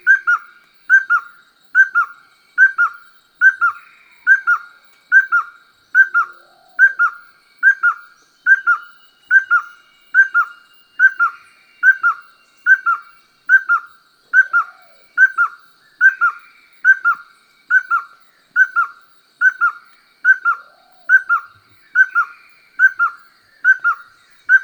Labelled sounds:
Chestnut-headed Crake (Rufirallus castaneiceps)
- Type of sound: song